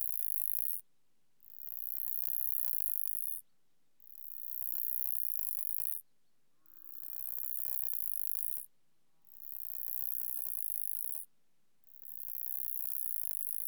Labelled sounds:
Rough Saddle Bush-cricket (Uromenus rugosicollis)
- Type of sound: calling song